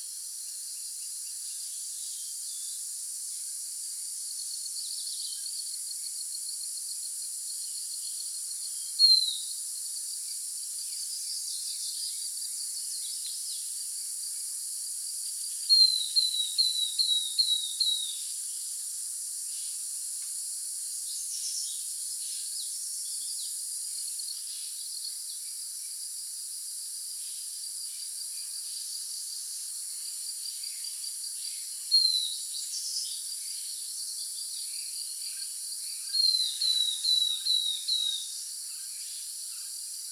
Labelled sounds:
Northern Beardless Tyrannulet (Camptostoma imberbe)